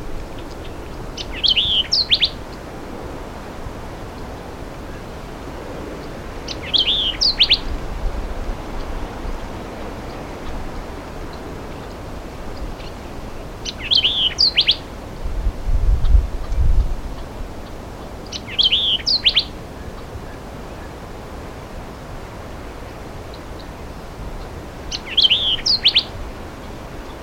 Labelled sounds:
White-eyed Vireo (Vireo griseus)
- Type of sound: song